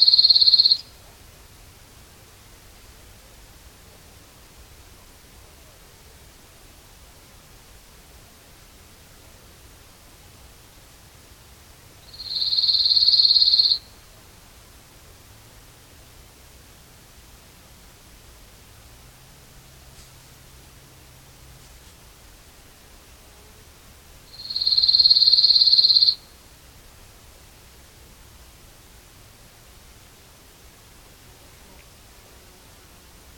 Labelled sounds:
Cirl Bunting (Emberiza cirlus)
- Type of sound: song